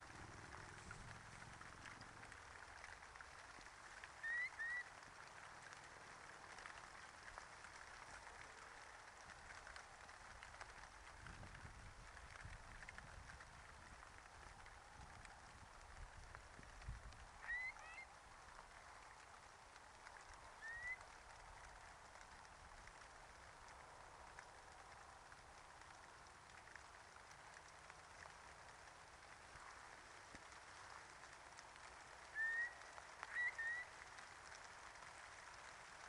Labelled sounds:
Eurasian Curlew (Numenius arquata)
- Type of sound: flight call
- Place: Hochfläche östlich Hochdorf an der Enz bei Ludwigsburg, Baden-Württemberg, Germany
- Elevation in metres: 340
- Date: 2021-08-22 10:10
- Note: 5 Brachvögel ziehen bei einsetzendem Regen nach kurzer Rast rufend nach WNW ab